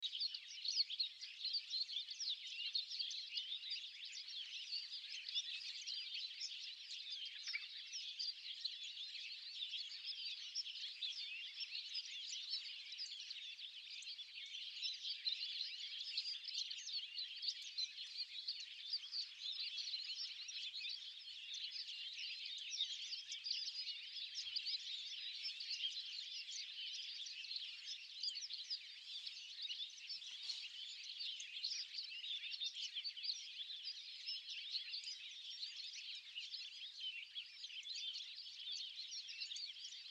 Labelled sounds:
Rustic Bunting (Emberiza rustica)
- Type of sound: subsong
- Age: adult
- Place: Farm, Fengxian, Shang Hai Shi, China
- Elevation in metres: 0
- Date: 2021-03-14 08:35